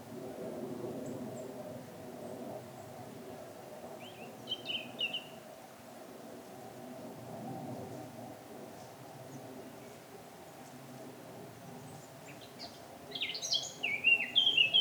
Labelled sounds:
Eurasian Blackcap (Sylvia atricapilla)